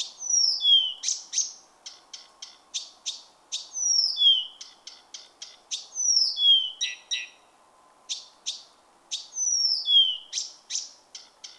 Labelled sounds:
Blyth's Reed Warbler (Acrocephalus dumetorum)